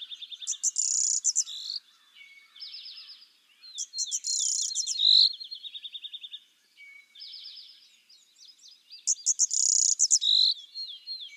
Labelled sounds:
Blue-winged Warbler (Vermivora cyanoptera)
- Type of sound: song